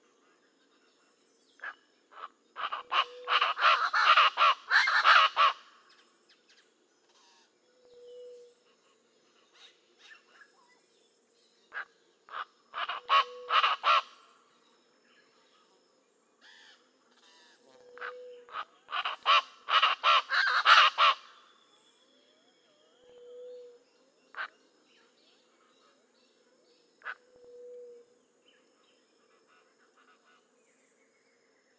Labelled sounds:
Speckled Chachalaca (Ortalis guttata)